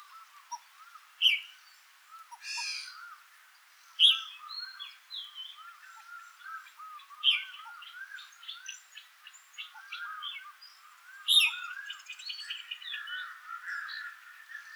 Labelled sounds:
Red-whiskered Bulbul (Pycnonotus jocosus)
- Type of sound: call
- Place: Yan Nawa (near Bangkok), Sathon, Krung Thep Maha Nakhon, Thailand
- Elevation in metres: 0
- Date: 2024-01-05 08:00